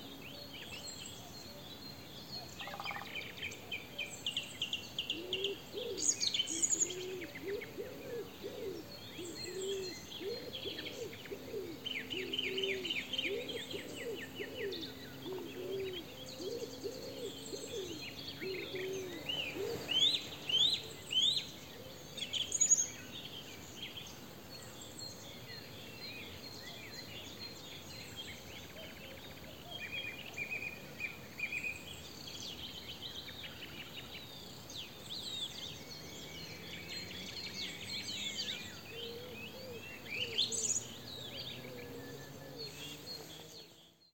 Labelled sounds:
Song Thrush (Turdus philomelos)
- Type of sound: song